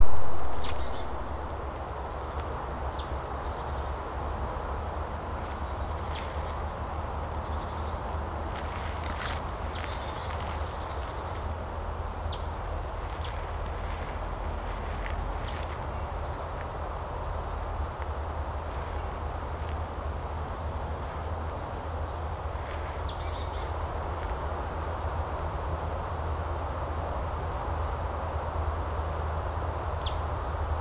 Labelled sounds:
Marsh Tit (Poecile palustris)
- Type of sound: call
- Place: Cheboksary, Russian Federation
- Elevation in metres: 140
- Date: 2012-11-02